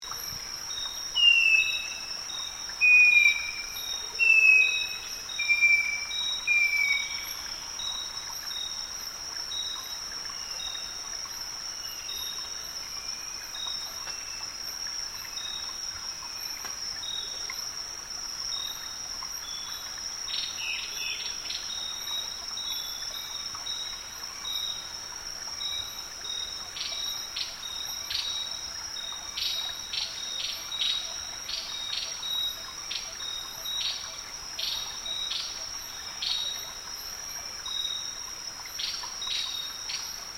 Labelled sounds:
Striated Wren-Babbler (Ptilocichla mindanensis)
- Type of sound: call, song
- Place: Mindanao; Zamboanga, Pasonanca Watershed Reserve, Cabonegro, Philippines
- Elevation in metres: 620
- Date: 2009-12-09
- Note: Previously published on AVoCet as AV10971. Certainty: 100%. ID determined by: not specifically indicated; recordist normally sees birds recorded and indicates if any question. GPS: estimate from Google Earth